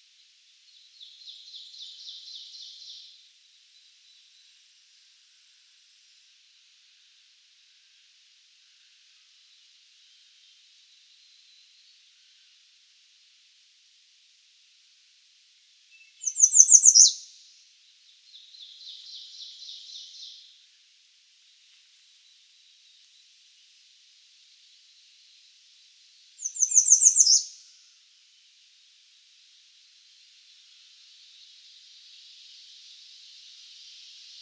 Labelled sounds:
American Redstart (Setophaga ruticilla)
- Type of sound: song